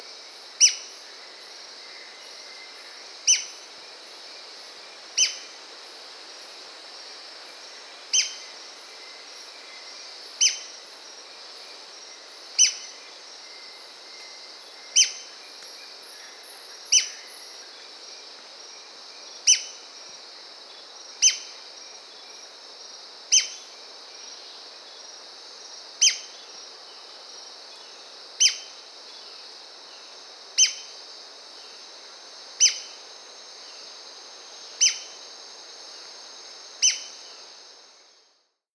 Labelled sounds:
White-crested Spadebill (Platyrinchus platyrhynchos)
- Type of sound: call
- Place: Reserva Natural Palmarí, Rio Javarí, AM, Brazil
- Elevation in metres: 80
- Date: 2018-08-27 09:00